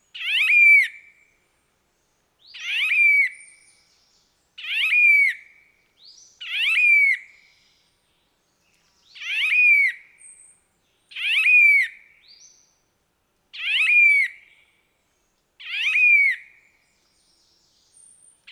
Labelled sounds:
Chestnut-sided Shrike-Vireo (Vireolanius melitophrys)
- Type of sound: song